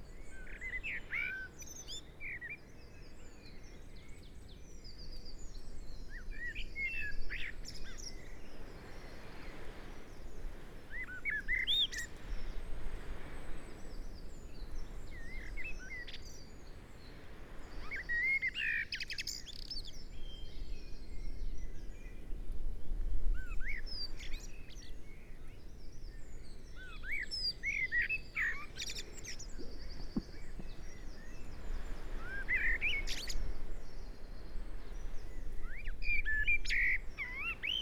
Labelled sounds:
Common Blackbird (Turdus merula)
- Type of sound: song